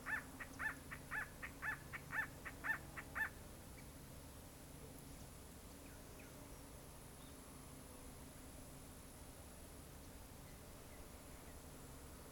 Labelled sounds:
Rio Branco Antbird (Cercomacra carbonaria)
- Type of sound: song